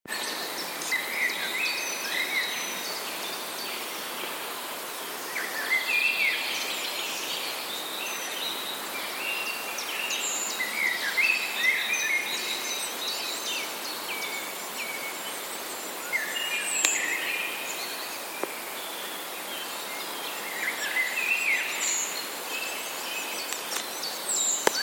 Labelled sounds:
Common Blackbird (Turdus merula)
- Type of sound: song
- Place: Wolfshain, Germany
- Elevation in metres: 140
- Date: 2014-03-29 10:30